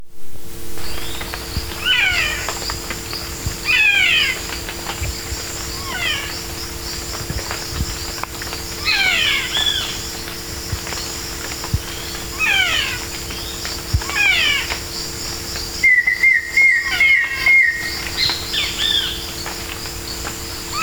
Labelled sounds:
White-shouldered Antbird (Percnostola melanoceps)
- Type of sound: call, song
- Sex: female
- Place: Kapawi Lodge, 170km SE Puyo, Pastaza Province, Ecuador
- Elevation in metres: 260
- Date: 2001-04-08 09:00